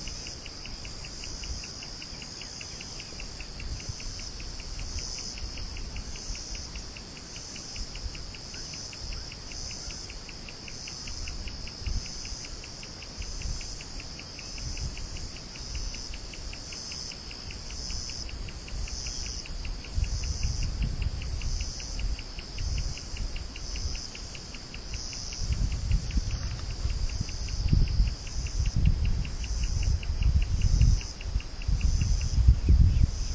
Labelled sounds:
Marsh Tapaculo (Scytalopus iraiensis)
- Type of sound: song